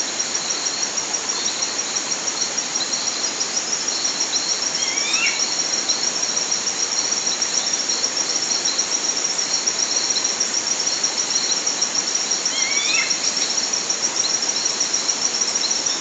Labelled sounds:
Spectacled Thrush (Turdus nudigenis)
- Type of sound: call